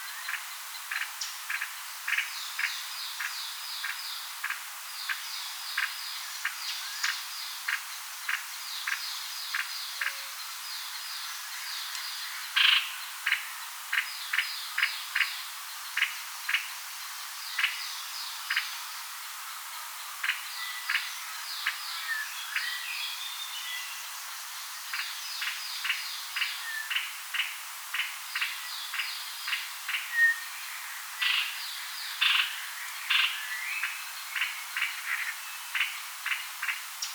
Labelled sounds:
Placid Greenbul (Phyllastrephus placidus)
- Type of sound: call
- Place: Dibililo camp, Mafwemiro forest, Mpwapwa, Dodoma Region, Tanzania
- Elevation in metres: 1972
- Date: 2019-06-10 06:41